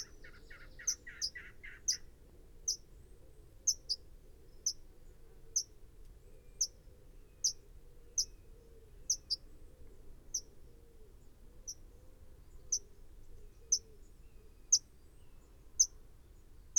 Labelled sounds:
Yellowhammer (Emberiza citrinella)
- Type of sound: call